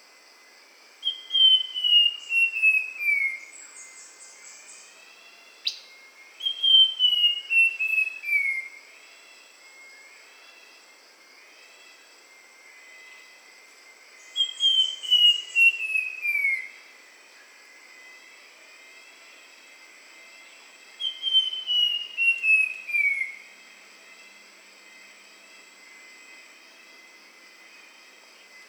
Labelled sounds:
Moustached Babbler (Malacopteron magnirostre)
- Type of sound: song